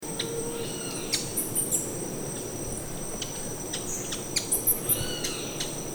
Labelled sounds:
Grey-headed Tanager (Eucometis penicillata)
- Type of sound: alarm call, call, song
- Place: Três Lagoas, Mato Grosso do Sul, Brazil
- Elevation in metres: 320
- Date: 2012-02-14 06:30